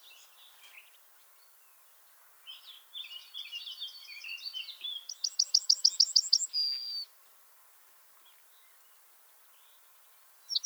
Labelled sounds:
Yellowhammer (Emberiza citrinella)
- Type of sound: song